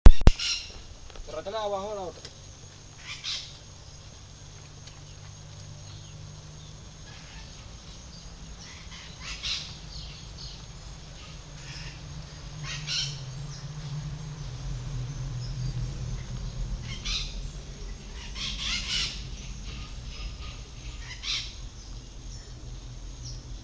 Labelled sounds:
Scarlet-fronted Parakeet (Psittacara wagleri)
- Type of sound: call, song
- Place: La Puente, Bruzual, Yaracuy, Venezuela
- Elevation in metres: 1000
- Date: 2016-06-05 18:07